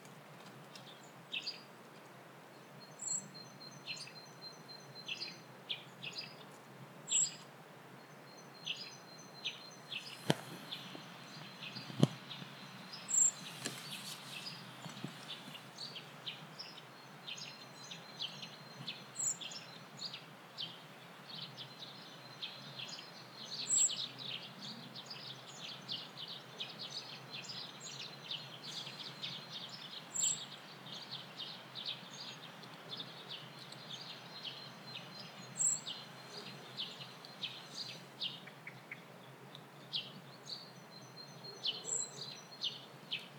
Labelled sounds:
Eurasian Tree Sparrow (Passer montanus)
- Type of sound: call